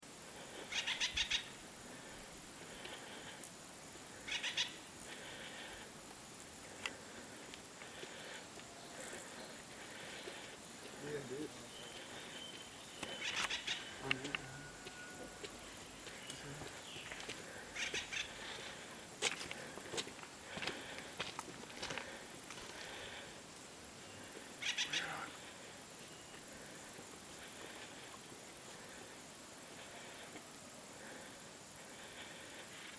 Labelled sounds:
Acorn Woodpecker (Melanerpes formicivorus)
- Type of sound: song
- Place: Chalatenango, El Salvador
- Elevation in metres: 900
- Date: 2014-09-13 09:30
- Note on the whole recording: Un grupo de Melanerpes formicívorus, al principio 3 a los cuales se les unió 1 se alimentaban y acicalaban en un árbol de pino